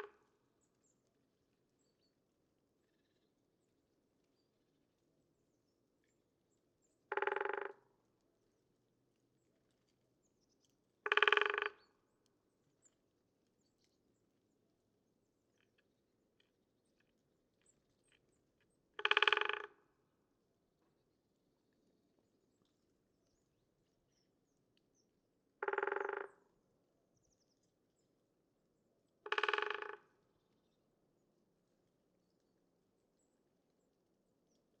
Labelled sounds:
Great Spotted Woodpecker (Dendrocopos major)
- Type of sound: drumming